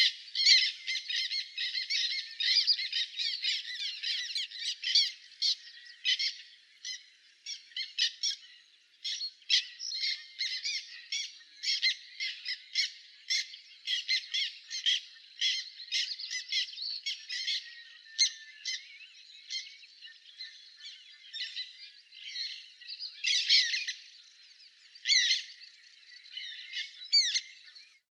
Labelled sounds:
Black Tern (Chlidonias niger)
- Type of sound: call